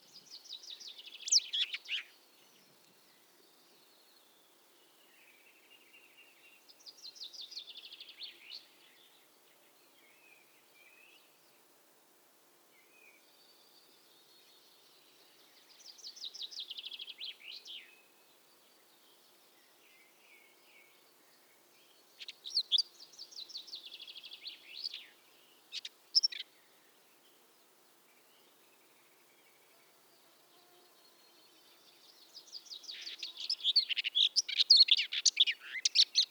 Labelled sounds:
Common Whitethroat (Curruca communis)
- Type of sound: alarm call, song
- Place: Södra lunden, Ottenby, Sweden
- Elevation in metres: 0
- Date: 1979-06-02 07:30
- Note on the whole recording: Brief and sparse song phrases and an occasional alarm call from a bird in a bush at the edge of the forest